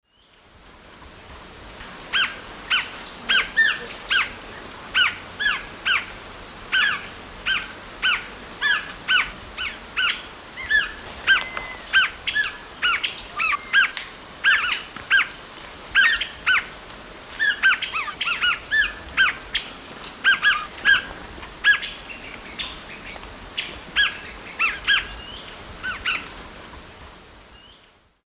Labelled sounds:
Plain Antvireo (Dysithamnus mentalis)
- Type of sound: call, calls
- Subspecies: aequatorialis
- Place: Loja: Sozoranga area, Ecuador
- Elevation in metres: 1500